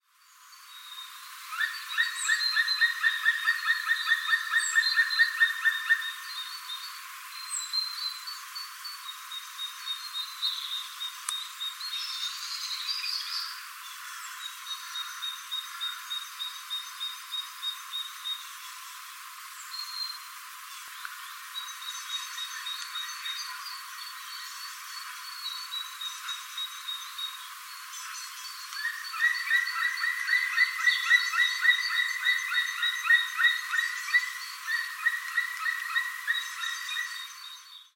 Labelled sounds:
Black Woodpecker (Dryocopus martius)
- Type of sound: song
- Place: Mölndal, Mölndal Municipality, Västra Götalands län, Sweden
- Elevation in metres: 60
- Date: 2024-02-26 10:45